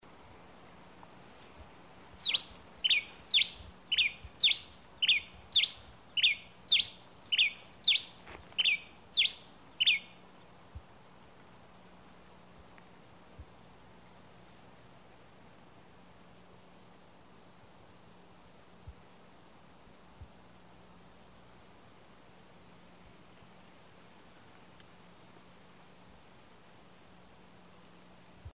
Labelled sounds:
Grey-breasted Wood Wren (Henicorhina leucophrys)
- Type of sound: song
- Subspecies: mexicana
- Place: Jilguero above Teotitlan del Valle, Oaxaca, Mexico
- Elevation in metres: 2375
- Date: 2007-02-25 16:00